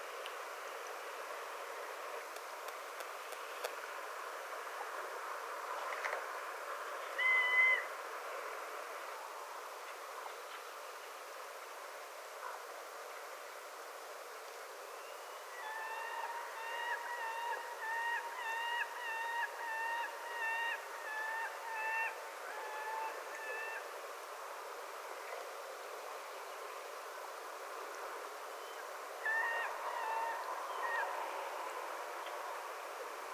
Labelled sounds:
Gyrfalcon (Falco rusticolus)